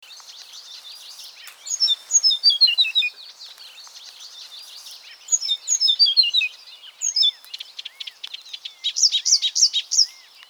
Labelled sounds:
Blyth's Reed Warbler (Acrocephalus dumetorum)
- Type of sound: song
- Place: Jastarnia, pucki, pomorskie, Poland
- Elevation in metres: 0
- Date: 2018-06-02 05:30